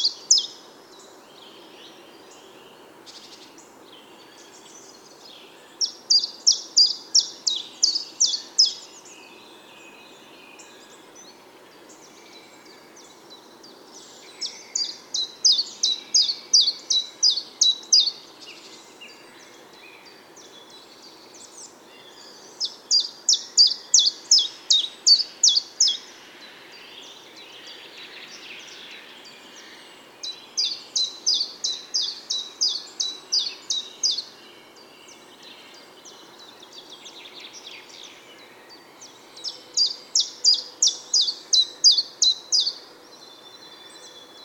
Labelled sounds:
Common Chiffchaff (Phylloscopus collybita)
- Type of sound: song